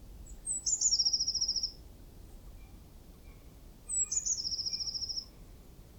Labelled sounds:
Eurasian Blue Tit (Cyanistes caeruleus)
- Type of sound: song
- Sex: male
- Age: adult
- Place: Mediaș, Medias, Sibiu, Romania
- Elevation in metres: 320
- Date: 2022-02-19 11:38
- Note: Recording: Zoom F1 + SGH-6 Processing: Normalization and noise reduction (Audacity 3.0.2 on Win10)